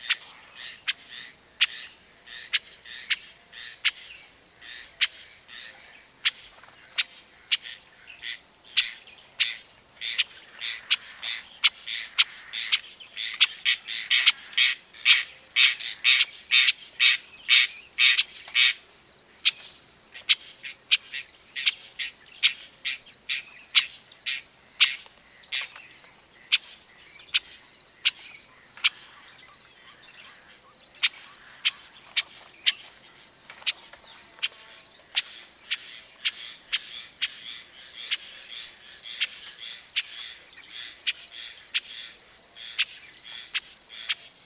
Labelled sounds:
Orchard Oriole (Icterus spurius)
- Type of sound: call